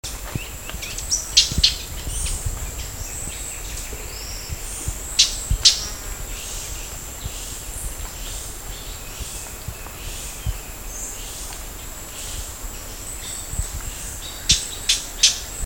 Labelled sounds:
Wedge-billed Woodcreeper (Glyphorynchus spirurus)
- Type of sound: call
- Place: Coesewijne, Suriname
- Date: 2005-05-28